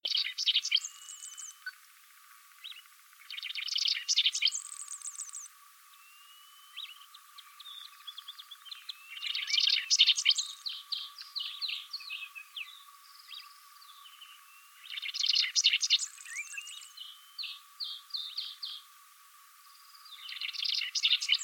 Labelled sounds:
Lark-like Bunting (Emberiza impetuani)
- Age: adult
- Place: Emthanjeni Local Municipality, Bo-Karoo, Northern Cape, South Africa
- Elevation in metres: 1400
- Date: 2020-10-17 06:30